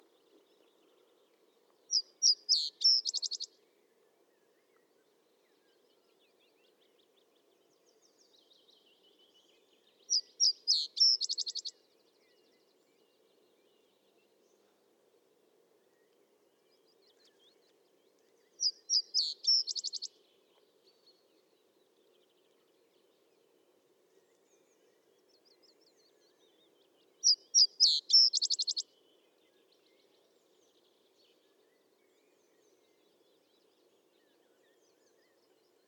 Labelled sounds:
Common Reed Bunting (Emberiza schoeniclus)
- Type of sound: song
- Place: Lough Boora, County Offaly, Ireland
- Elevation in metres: 50
- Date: 2022-05-28 07:30